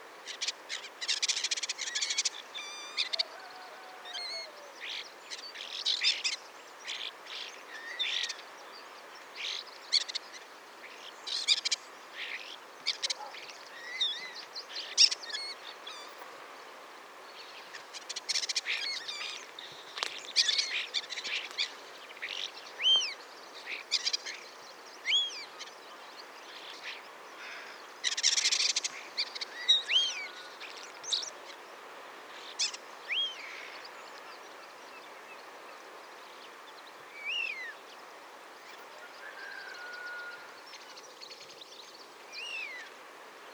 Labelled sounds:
Common Starling (Sturnus vulgaris)
- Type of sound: alarm call, call, song, subsong, various calls
- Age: juvenile
- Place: Ouessant, Finistère, Bretagne, France
- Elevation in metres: 20
- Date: 2020-08-16 09:00